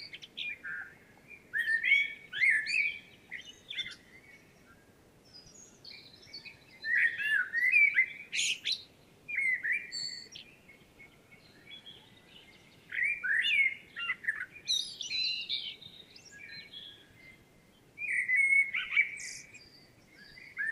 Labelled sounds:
Common Blackbird (Turdus merula)
- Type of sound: song